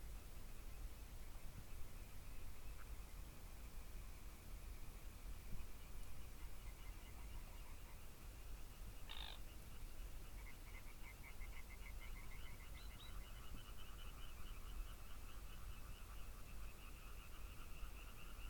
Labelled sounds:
Baillon's Crake (Zapornia pusilla)
- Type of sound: call